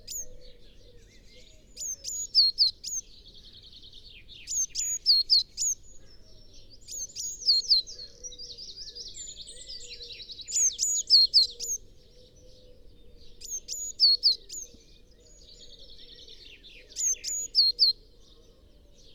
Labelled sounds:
Eurasian Blue Tit (Cyanistes caeruleus)
- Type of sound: call